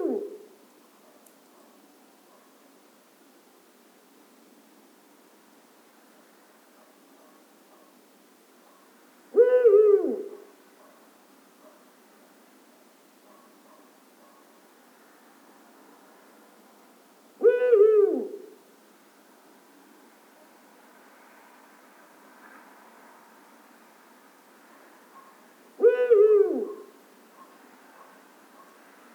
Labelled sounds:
Eurasian Eagle-Owl (Bubo bubo)
- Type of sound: song